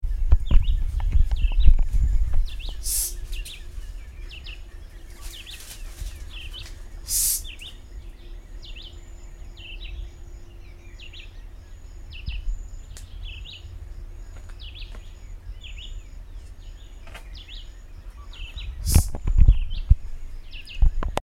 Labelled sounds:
Chivi Vireo (Vireo chivi)
- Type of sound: call
- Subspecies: chivi
- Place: Israelândia, Israelândia, Goiás, Brazil
- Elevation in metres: 420
- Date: 2016-12-03 07:50
- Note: In dry forest atop Pesque-Pague Pirarucu, with Érika Cristina Valadão and Márcia Pâmela Carvalho